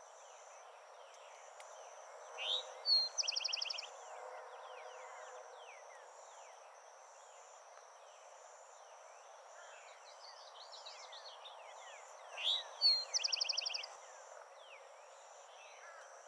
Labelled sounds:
Eastern Towhee (Pipilo erythrophthalmus)
- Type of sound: song